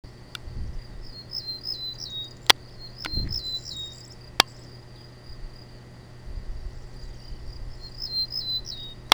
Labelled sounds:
Ortolan Bunting (Emberiza hortulana)
- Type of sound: song
- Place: Donske, Ukraine
- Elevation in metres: 280
- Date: 2018-05-09 13:30
- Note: forest-belts